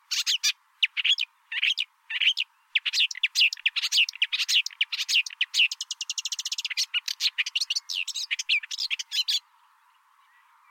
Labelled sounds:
Marsh Warbler (Acrocephalus palustris)
- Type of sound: song